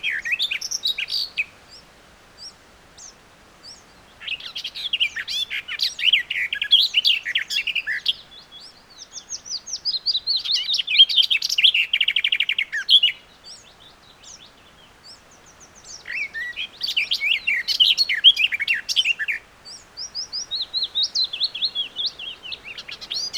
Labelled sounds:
Garden Warbler (Sylvia borin)